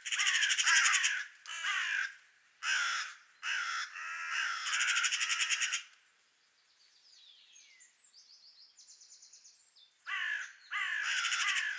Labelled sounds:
Carrion Crow (Corvus corone)
- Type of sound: alarm call